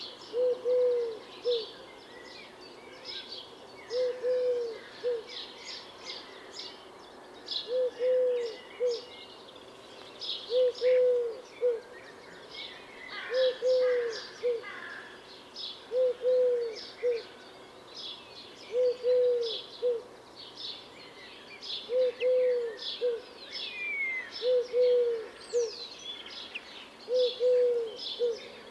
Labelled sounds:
Eurasian Collared Dove (Streptopelia decaocto)
- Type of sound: song
- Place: Bernissart, Hainaut, Région wallonne, Belgium
- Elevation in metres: 20
- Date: 2020-04-05 08:00
- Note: HP filter 500Hz, -6dB. Telinga Pro 5 + H5N